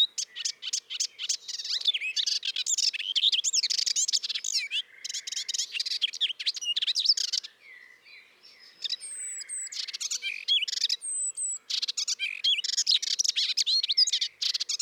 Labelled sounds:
Melodious Warbler (Hippolais polyglotta)
- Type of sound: song